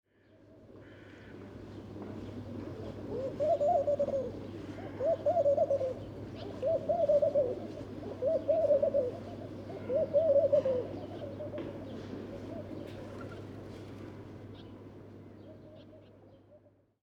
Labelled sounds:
Laughing Dove (Spilopelia senegalensis)
- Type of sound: song
- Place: Shiraz, Fars Province, Iran
- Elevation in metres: 1500
- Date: 2017-04-06 09:39